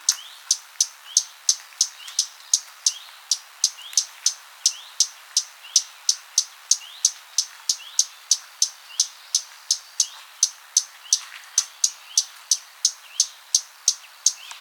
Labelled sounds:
Fire-breasted Flowerpecker (Dicaeum ignipectus)
- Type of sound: call
- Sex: male
- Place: Phu Lung Wildlife Santuary, Thailand
- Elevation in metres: 1500
- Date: 2022-02-23 08:30